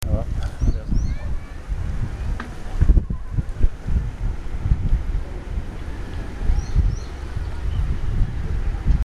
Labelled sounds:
Chiguanco Thrush (Turdus chiguanco)
- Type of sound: song
- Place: Urubamba, Cuzco, Peru
- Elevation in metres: 2885